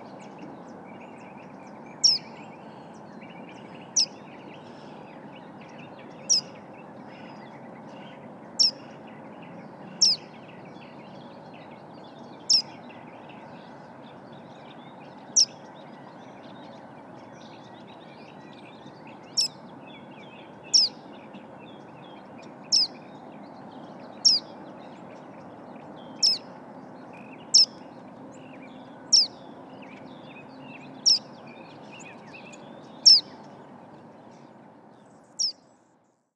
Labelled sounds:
Verdin (Auriparus flaviceps)
- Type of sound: call